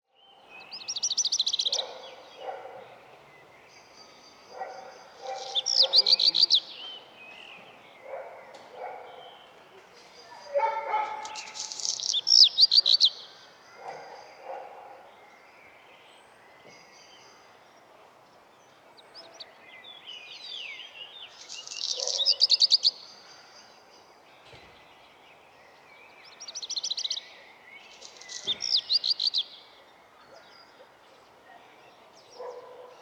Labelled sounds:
Black Redstart (Phoenicurus ochruros)
- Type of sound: song
- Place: Keszthely, Keszthely District, Zala County, Hungary
- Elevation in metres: 110
- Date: 2023-04-25 19:35